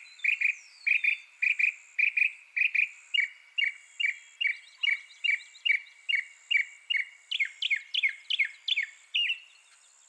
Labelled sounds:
Northern Mockingbird (Mimus polyglottos)
- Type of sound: song